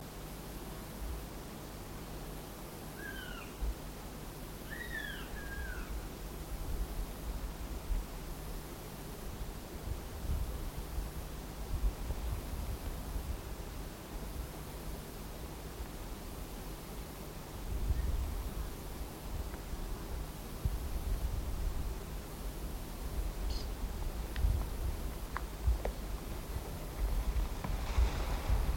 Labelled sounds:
Sichuan Jay (Perisoreus internigrans)
- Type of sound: call
- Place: Jiuzhaigou, above Long Lake, China
- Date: 1999-05-27
- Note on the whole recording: Previously published on AVoCet as AV5404. Certainty: 100%. ID determined by: not specifically indicated; recordist normally sees birds recorded and indicates if any question; some notes match XC 23365. GPS: xeno-canto. Habitat: in spruce forest